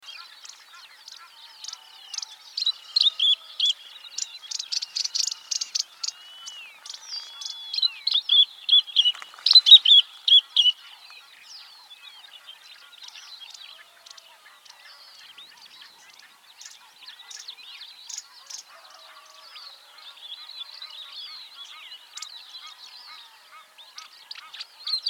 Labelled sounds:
Long-billed Crombec (Sylvietta rufescens)
- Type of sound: call, song
- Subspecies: rufescens
- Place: Aloe Canyons area, Swellendam Local Municipality, Overberg District Municipality, Western Cape, South Africa
- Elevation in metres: 90
- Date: 2019-11-19 05:22